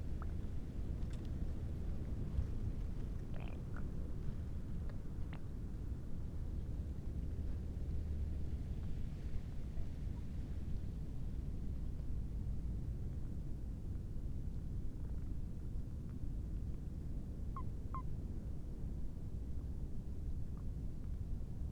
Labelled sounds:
Common Frog (Rana temporaria)
- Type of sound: advertisement call